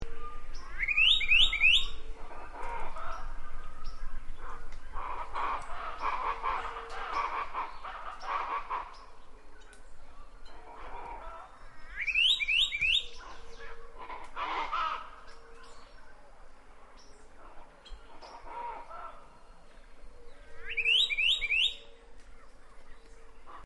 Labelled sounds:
Helmeted Manakin (Antilophia galeata)
- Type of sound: song
- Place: Pantanal Wildlife Center, MT, Brazil
- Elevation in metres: 110
- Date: 2011-09-03 06:16